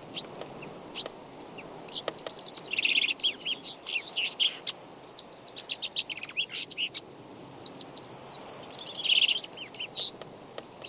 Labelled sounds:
Red-backed Shrike (Lanius collurio)